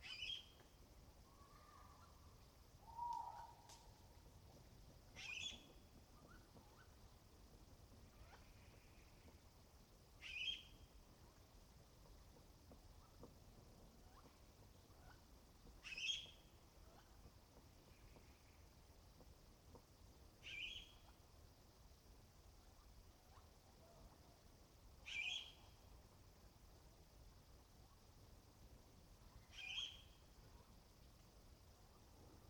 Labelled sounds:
Large Cuckooshrike (Coracina macei)
- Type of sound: call